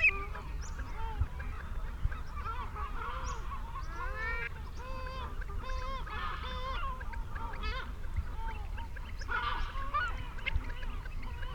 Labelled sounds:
Pied Avocet (Recurvirostra avosetta)
- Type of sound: call